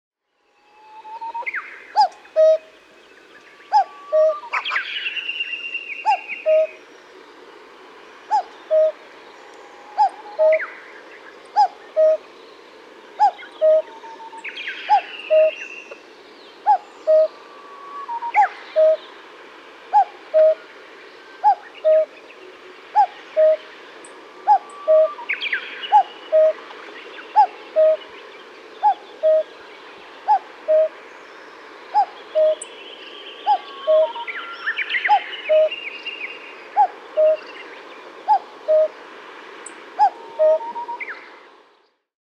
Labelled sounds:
Common Cuckoo (Cuculus canorus)
- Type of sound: song
- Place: Rausu pass, Hokkaido, Japan
- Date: 2015-06-04 6:30